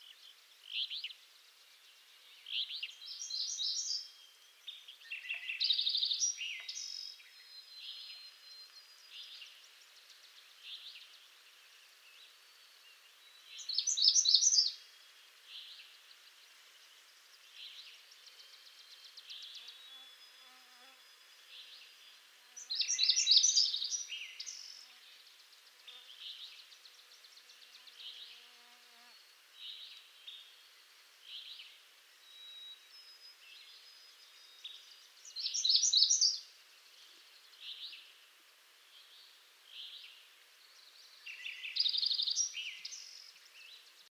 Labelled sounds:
Lincoln's Sparrow (Melospiza lincolnii)
- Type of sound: song